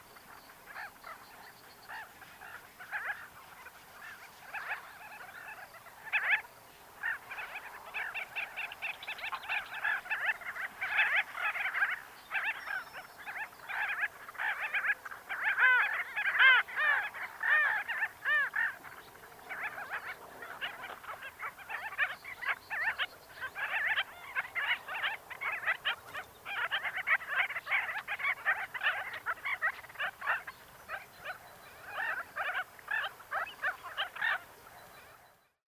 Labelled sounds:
Gull-billed Tern (Gelochelidon nilotica)
- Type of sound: flight call